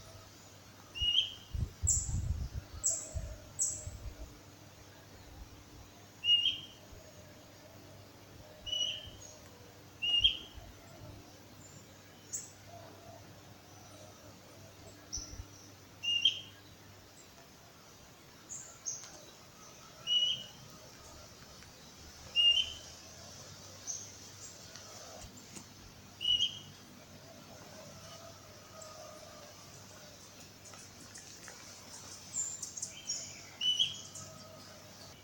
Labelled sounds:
Mistletoe Tyrannulet (Zimmerius parvus)
- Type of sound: song
- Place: El Valle de Antón, Coclé Province, Panama
- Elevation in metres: 600
- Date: 2021-11-04 11:42
- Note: Roosters calling in the background